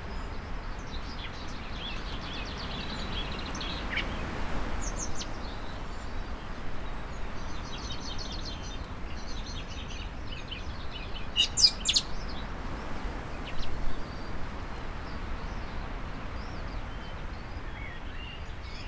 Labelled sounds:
Common Blackbird (Turdus merula)